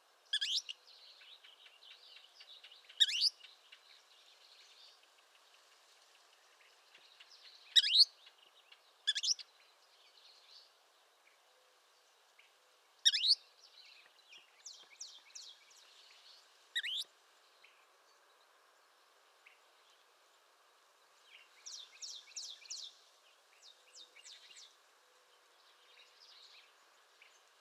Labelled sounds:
Thick-billed Kingbird (Tyrannus crassirostris)